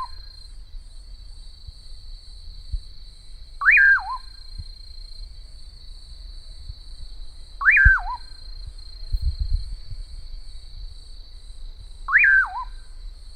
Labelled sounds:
Pauraque (Nyctidromus albicollis)
- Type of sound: song